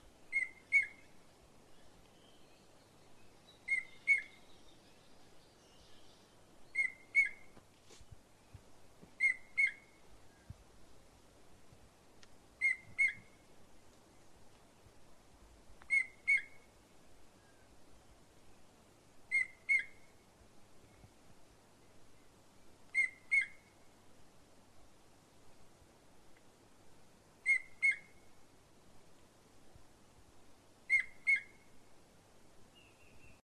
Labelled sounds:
Urubamba Antpitta (Grallaria occabambae)
- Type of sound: song